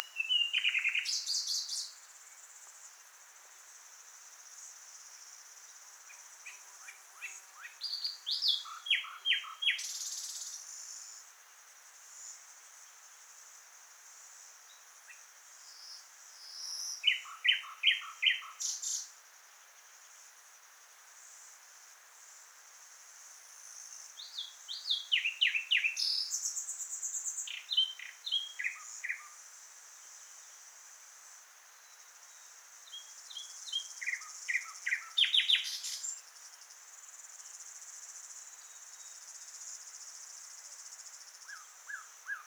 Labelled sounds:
Common Nightingale (Luscinia megarhynchos)
- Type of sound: song
- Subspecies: golzii
- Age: adult
- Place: Miron Camp, Dashmandy, Балҷувон, Вилояти Хатлон, Tajikistan
- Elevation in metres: 2400
- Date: 2022-06-14 08:00